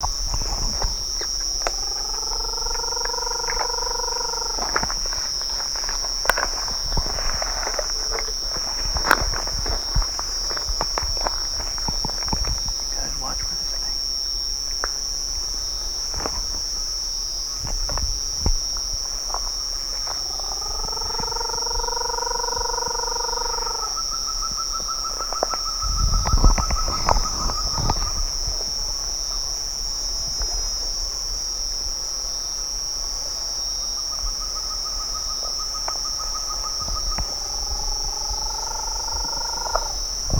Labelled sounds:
West Peruvian Screech Owl (Megascops roboratus)
- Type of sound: song
- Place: Jorupe Reserve, east of Macara, Loja, Ecuador
- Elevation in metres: 600
- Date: 1996-11-18